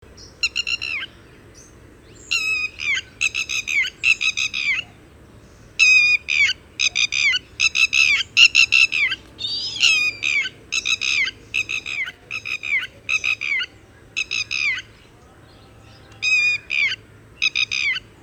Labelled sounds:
Red-wattled Lapwing (Vanellus indicus)
- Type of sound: alarm call, call
- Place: Odxel, Goa, India
- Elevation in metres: 20
- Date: 2010-12-01 08:30